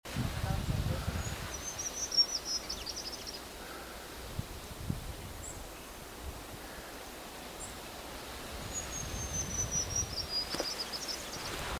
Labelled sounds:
Bluish Flowerpiercer (Diglossa caerulescens)
- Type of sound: song
- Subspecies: saturata
- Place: Planada de las Diglossas, Colombia
- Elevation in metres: 2000
- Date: 2021-01-18 13:00